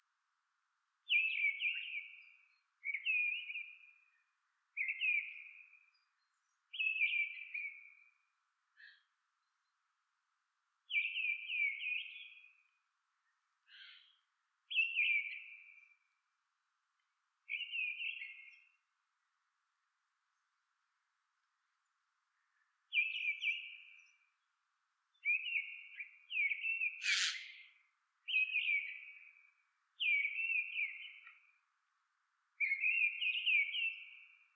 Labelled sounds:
Mistle Thrush (Turdus viscivorus)
- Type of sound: song
- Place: Dahme-Spreewald (near Heidesee), Brandenburg, Germany
- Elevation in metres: 40
- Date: 2023-03-01 07:47